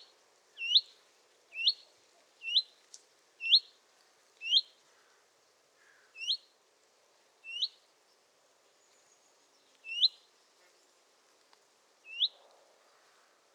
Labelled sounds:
Willow Warbler (Phylloscopus trochilus)
- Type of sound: call